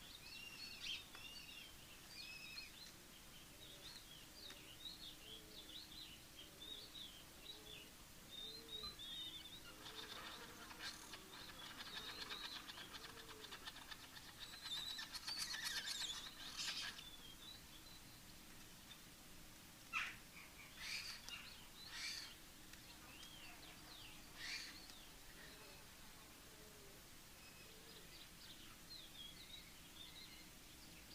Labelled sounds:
Lesser Kestrel (Falco naumanni)